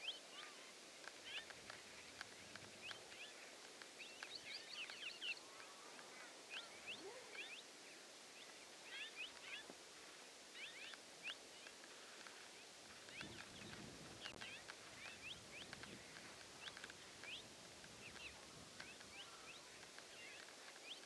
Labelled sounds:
Mongolian Finch (Bucanetes mongolicus)
- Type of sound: nocturnal flight call